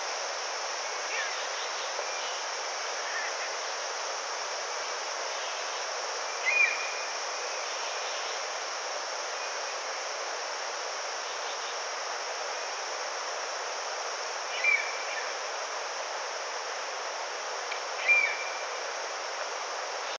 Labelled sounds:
Crested Serpent Eagle (Spilornis cheela)
- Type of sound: flight call